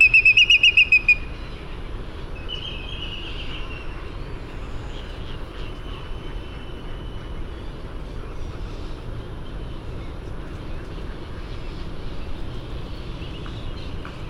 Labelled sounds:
Laysan Albatross (Phoebastria immutabilis)
- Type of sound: call